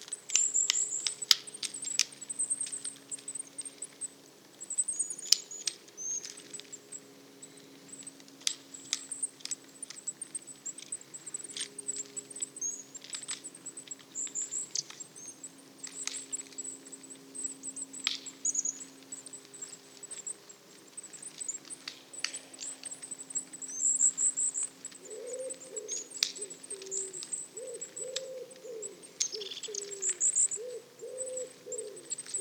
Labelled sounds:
Goldcrest (Regulus regulus)